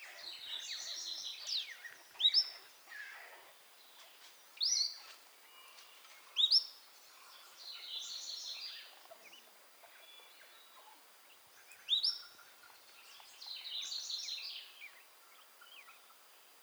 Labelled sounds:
Cordilleran Flycatcher (Empidonax occidentalis)
- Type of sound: song